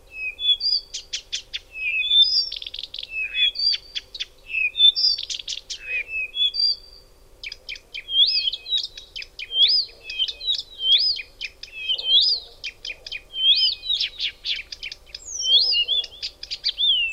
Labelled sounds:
Blyth's Reed Warbler (Acrocephalus dumetorum)